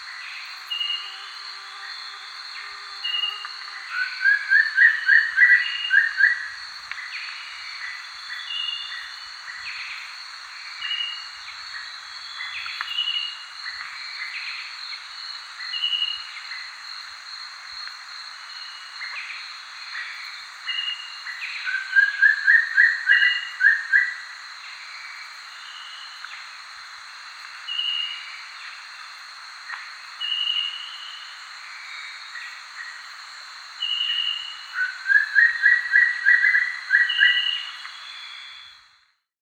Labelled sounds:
Wing-barred Piprites (Piprites chloris)